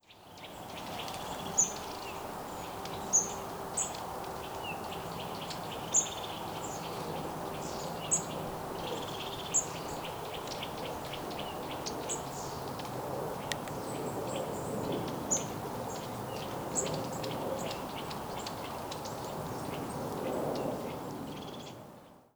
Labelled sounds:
Long-tailed Tit (Aegithalos caudatus)
- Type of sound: call
- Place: Gemeinde Bürserberg (near Bürserberg), Bludenz District, Vorarlberg, Austria
- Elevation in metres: 1000
- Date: 2022-11-23 12:00
- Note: mixed species flock ZOOM H4n Pro + Rode NTG1 normalized -10db HPF 1000Hz - 6dB